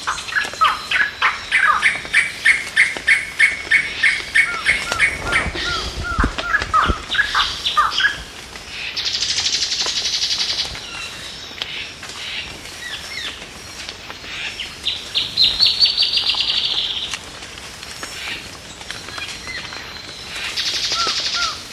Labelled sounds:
Manu Antbird (Cercomacra manu)
- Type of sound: song